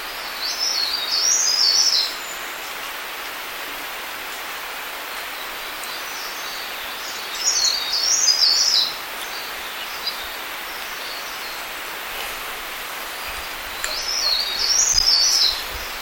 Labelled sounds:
Mountain Leaf Warbler (Phylloscopus trivirgatus)
- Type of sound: song
- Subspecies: trivirgatus
- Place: Gunung Gede National Park, Java, Indonesia
- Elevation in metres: 1800
- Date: 2014-09-30 15:00